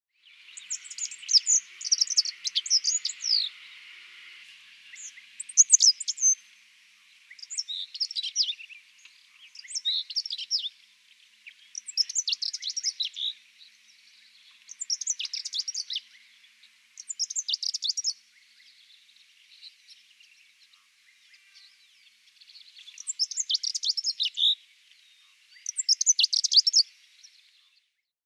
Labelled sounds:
Straw-tailed Whydah (Vidua fischeri)